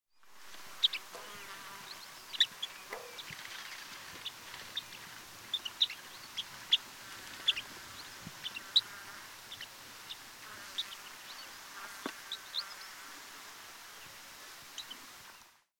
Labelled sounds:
Plain-backed Pipit (Anthus leucophrys)
- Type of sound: call
- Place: Minyanya plain, North-western province, Zambia
- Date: 2019-09-25 06:30
- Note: Call in flight of several birds